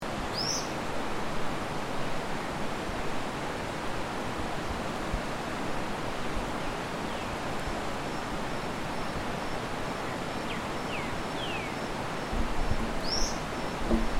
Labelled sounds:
Greenish Elaenia (Myiopagis viridicata)
- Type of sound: call, song
- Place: Santa Fé de Antioquia, Antioquia, Colombia
- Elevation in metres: 700
- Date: 2017-06-23 06:30
- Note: same male as XC433518 but 12 minutes later. Same habitat conditions